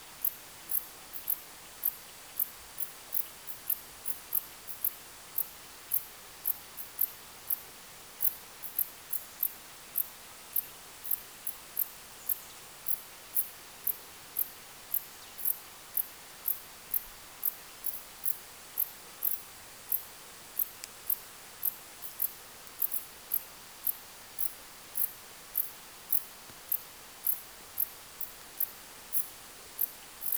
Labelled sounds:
Dark Bush-cricket (Pholidoptera griseoaptera)